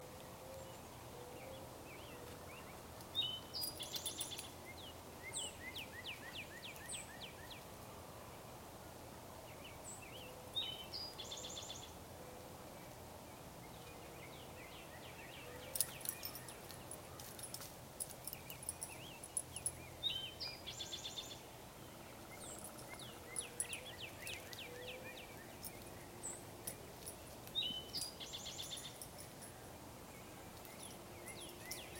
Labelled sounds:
Eastern Towhee (Pipilo erythrophthalmus)
- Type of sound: song
- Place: Peterborough, Peterborough County, Ontario, Canada
- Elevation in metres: 220
- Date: 2015-04-25 07:30